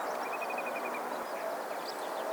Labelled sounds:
Eurasian Whimbrel (Numenius phaeopus)
- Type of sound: flight call
- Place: Zwevegem, West-Vlaanderen, Vlaanderen, Belgium
- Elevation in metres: 60
- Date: 2017-04-14 07:40